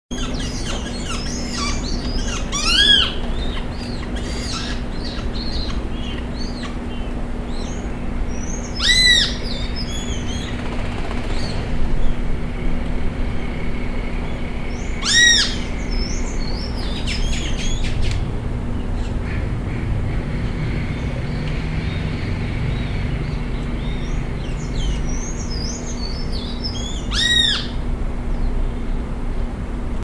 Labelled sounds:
Great Kiskadee (Pitangus sulphuratus)
- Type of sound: call
- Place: Interlagos, São Paulo, Brazil
- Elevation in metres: 800
- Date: 2010-10-03 09:00